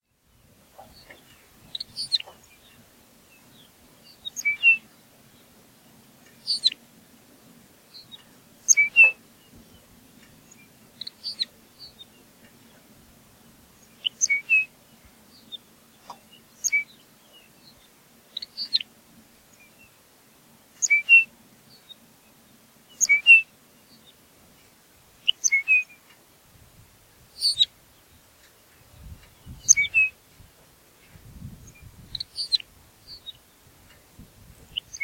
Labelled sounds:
Lapland Longspur (Calcarius lapponicus)
- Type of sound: call
- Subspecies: alascensis
- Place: St. Paul Island, Alaska, United States
- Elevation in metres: 10
- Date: 2012-07-07 18:36